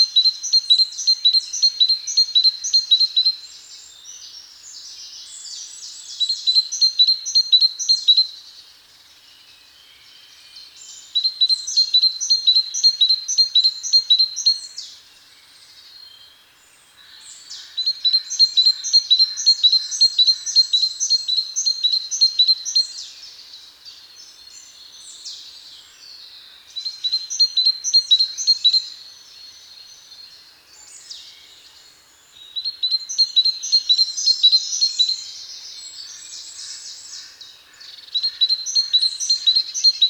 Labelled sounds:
Great Tit (Parus major)
- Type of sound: song